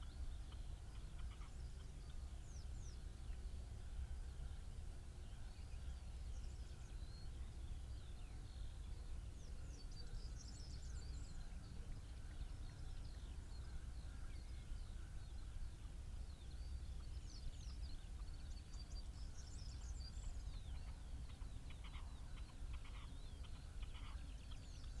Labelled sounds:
Red-legged Partridge (Alectoris rufa)
- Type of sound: call
- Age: adult
- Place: Ryedale District (near West Lutton), North Yorkshire, England, United Kingdom
- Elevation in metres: 120
- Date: 2021-05-31 06:50
- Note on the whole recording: Red-legged partridge call ... dpa 4060s clipped to bag to Zoom H5 ... taken from unattended extended recording ... time edited ... background noise